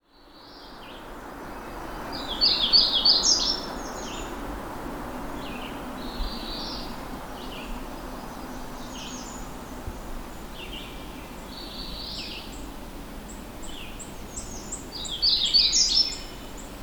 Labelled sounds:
Magnolia Warbler (Setophaga magnolia)
- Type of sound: song
- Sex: male
- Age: adult
- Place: Rangeley Lake SP, Franklin Cty, Maine, United States
- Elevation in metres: 550
- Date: 2017-06-09 20:26